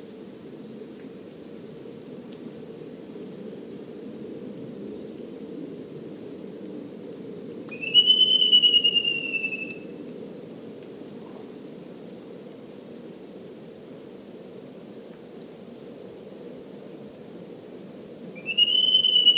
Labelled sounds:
Slaty-crowned Antpitta (Grallaricula nana)